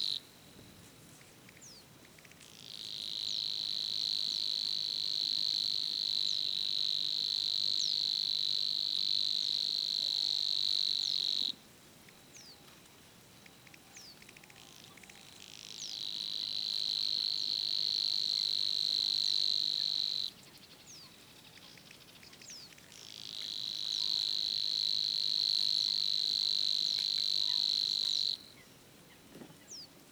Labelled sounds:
Savi's Warbler (Locustella luscinioides)
- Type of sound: song